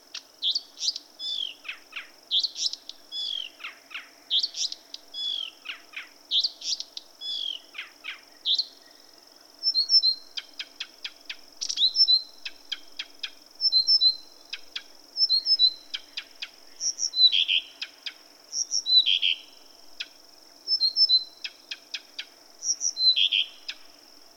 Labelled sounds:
Blyth's Reed Warbler (Acrocephalus dumetorum)